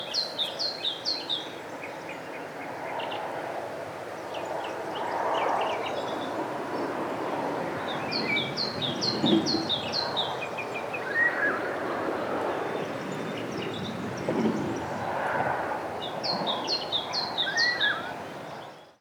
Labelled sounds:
Great Tit (Parus major)
- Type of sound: song
- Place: Ribeira da Assêca - Ponte São Domingos, Tavira, Faro, Portugal
- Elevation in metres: 10
- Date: 2022-04-17 09:47